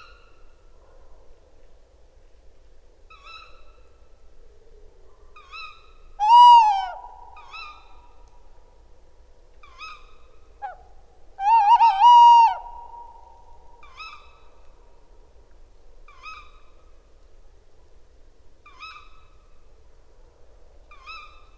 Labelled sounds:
Tawny Owl (Strix aluco)